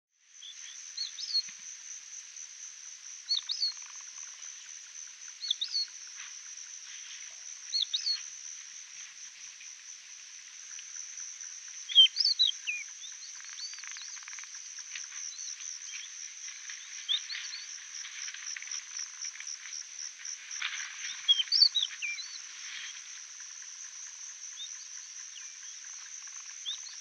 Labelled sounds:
Rufous-naped Lark (Mirafra africana)